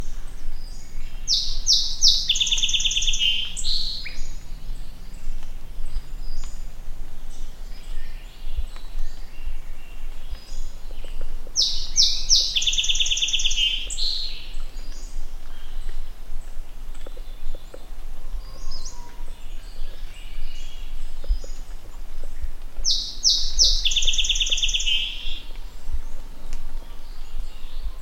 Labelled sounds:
Song Sparrow (Melospiza melodia)
- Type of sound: song
- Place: Quilcene, Jefferson County, Washington, United States
- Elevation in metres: 100
- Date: 2020-06-28 07:07